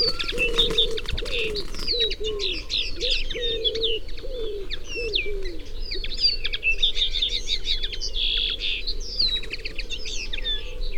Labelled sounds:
Common Linnet (Linaria cannabina)
- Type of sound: song